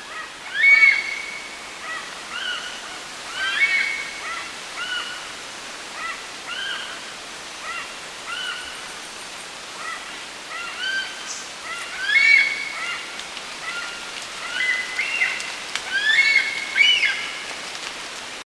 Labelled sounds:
Tickell's Brown Hornbill (Anorrhinus tickelli)
- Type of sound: call